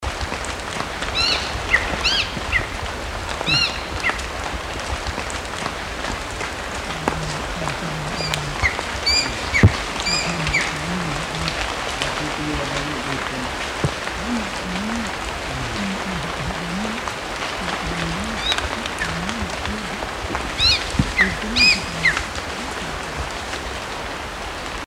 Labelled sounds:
Pacific Baza (Aviceda subcristata)
- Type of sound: call
- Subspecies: gurneyi
- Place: Solomon Islands lower Baranaigasi Ridge, Makira, Solomon Islands
- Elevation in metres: 350
- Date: 2006-12-06 10:30